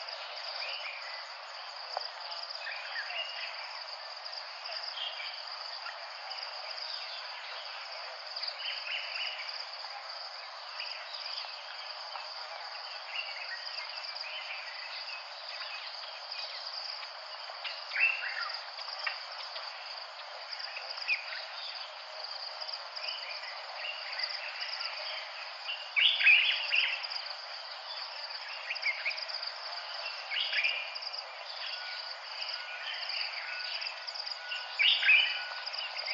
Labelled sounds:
Dark-capped Bulbul (Pycnonotus tricolor)